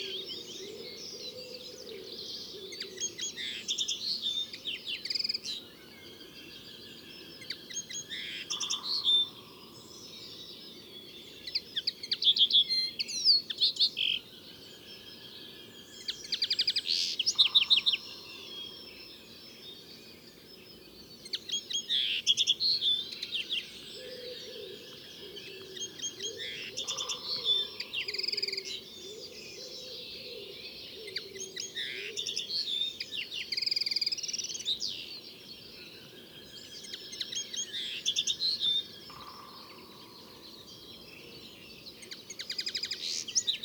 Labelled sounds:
Common Linnet (Linaria cannabina)
- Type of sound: song